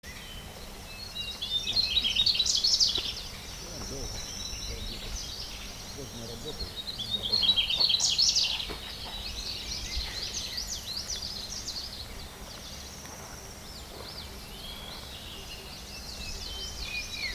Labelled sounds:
Mugimaki Flycatcher (Ficedula mugimaki)
- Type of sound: song
- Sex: male
- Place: Gornyy Khutor, Chernigovskiy rayon, Primorskiy kray, Russian Federation
- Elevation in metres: 180
- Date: 2015-05-20 10:00